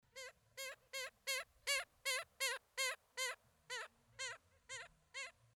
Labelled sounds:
Black Skimmer (Rynchops niger)
- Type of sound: alarm call, flight call, nocturnal flight call
- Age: adult
- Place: Uruguay Department, Entre Rios, Argentina
- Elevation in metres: 0
- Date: 2020-11-15 00:00
- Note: Se utilizó un leve reductor de ruido de fondo. Ave en vuelo en zona de nidificación sobre los bancos de arena